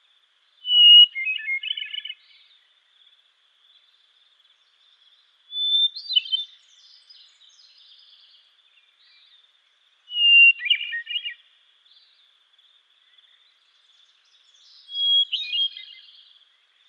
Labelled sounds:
Hermit Thrush (Catharus guttatus)